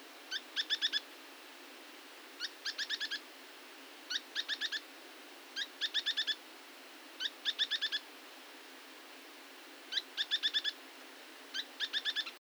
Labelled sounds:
Spix's Spinetail (Synallaxis spixi)
- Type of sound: song